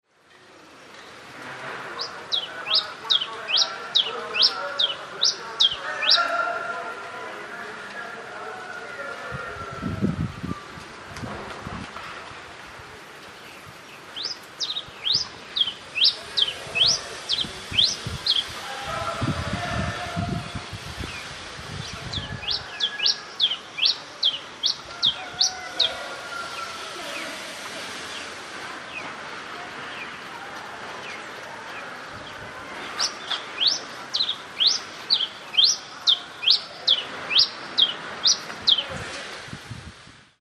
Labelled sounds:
Red Pileated Finch (Coryphospingus cucullatus)
- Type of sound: song
- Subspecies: fargoi
- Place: 28 de mayo, Yacuambi, Zamora-Chinchipe, Ecuador
- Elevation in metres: 1100
- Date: 2015-05-22 07:30